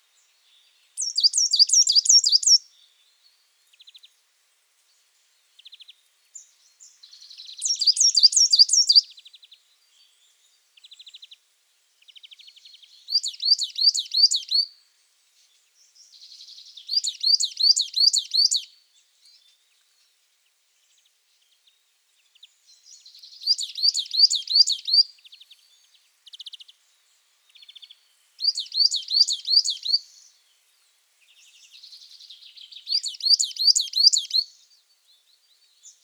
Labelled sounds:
Coal Tit (Periparus ater)
- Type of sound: song
- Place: Włodawa (near Żłobek), włodawski, lubelskie, Poland
- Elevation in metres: 160
- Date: 2019-03-21 09:00